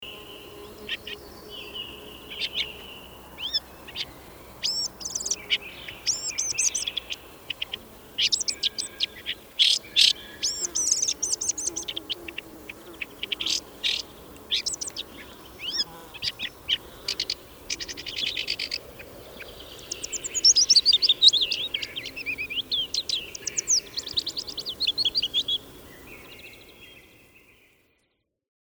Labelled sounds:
Red-backed Shrike (Lanius collurio)
- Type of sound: imitation, song
- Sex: male
- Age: adult
- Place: Helgøya, Ringsaker, Hedmark, Norway
- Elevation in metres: 280
- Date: 2021-05-28 13:43
- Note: Fieldfare and Willow Warbler imitations